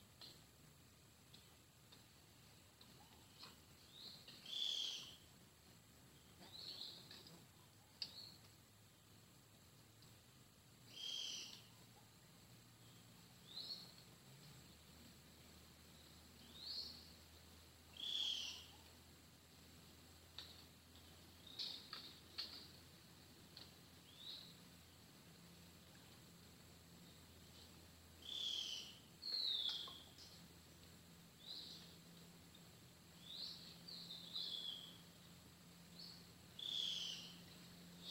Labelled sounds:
Snethlage's Tody-Tyrant (Hemitriccus minor)
- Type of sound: song